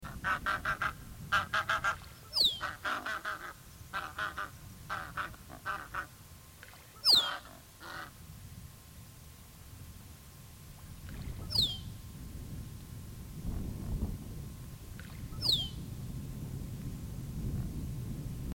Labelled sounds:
Cape Barren Goose (Cereopsis novaehollandiae)
- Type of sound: call
- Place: Point Wilson, Greater Geelong City, Victoria, Australia
- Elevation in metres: 0
- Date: 2022-07-09 12:45